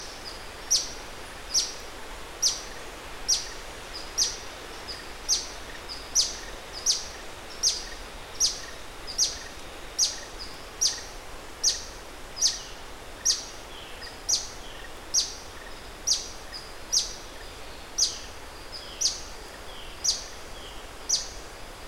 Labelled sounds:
Violet-fronted Brilliant (Heliodoxa leadbeateri)
- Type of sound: song
- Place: Cerro de Paja, Carabobo, Venezuela
- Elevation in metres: 1200
- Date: 2002-08-09 10:00
- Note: ID certainty 100%. (Archiv. tape 160 side A track 15 seq. A)